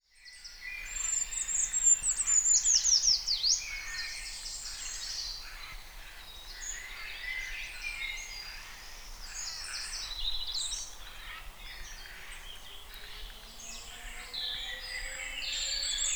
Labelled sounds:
Eurasian Treecreeper (Certhia familiaris)
- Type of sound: song
- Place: Northaw, Herts, United Kingdom
- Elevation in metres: 120
- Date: 2024-03-16 07:32